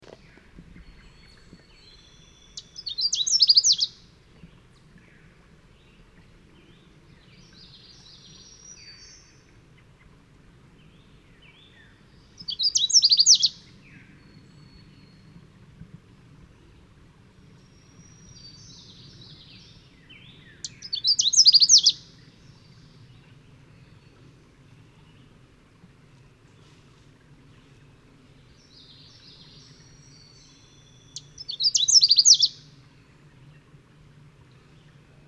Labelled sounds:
Canada Warbler (Cardellina canadensis)
- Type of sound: song
- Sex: male
- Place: Caroline (near Brooktondale), Tompkins County, New York, United States
- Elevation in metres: 460
- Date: 2018-06-17 07:30